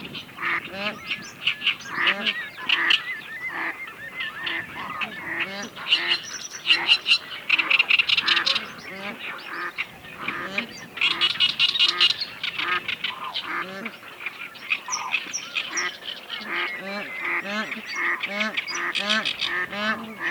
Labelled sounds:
Oriental Reed Warbler (Acrocephalus orientalis)
- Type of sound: song